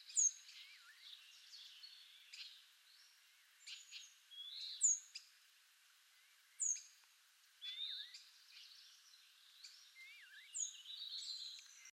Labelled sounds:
Brown Creeper (Certhia americana)
- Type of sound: call